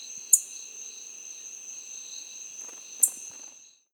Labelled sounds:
Orange-billed Sparrow (Arremon aurantiirostris)
- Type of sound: call
- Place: Mana Dulce, Cundinamarca, Colombia
- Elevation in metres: 380
- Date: 2020-04-01 17:30